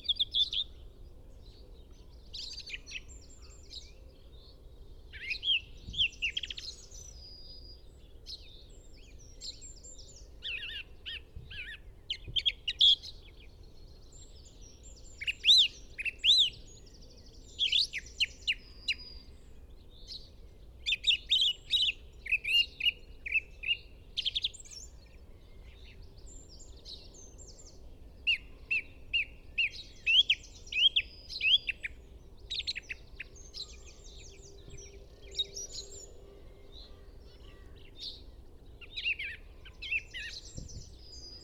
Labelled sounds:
Song Thrush (Turdus philomelos)
- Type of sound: song